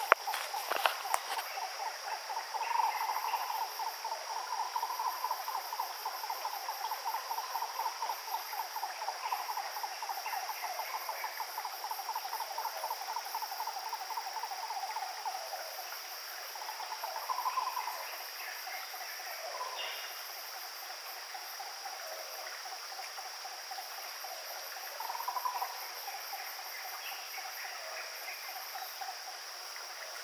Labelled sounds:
Great Blue Turaco (Corythaeola cristata)
- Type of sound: call
- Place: Buhoma2, Bwindi Impenetrable Forest, Uganda
- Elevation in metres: 1500
- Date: 2018-08-08 15:00